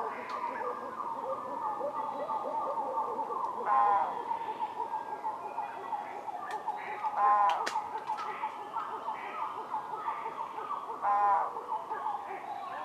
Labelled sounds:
Broad-billed Motmot (Electron platyrhynchum)
- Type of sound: song